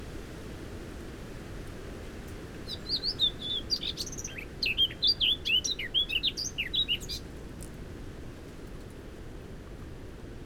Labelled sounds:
Eurasian Blackcap (Sylvia atricapilla)
- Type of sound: song
- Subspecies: atricapilla
- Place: Great Britain, Somerset, England, United Kingdom
- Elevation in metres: 10
- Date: 2019-04-27 06:39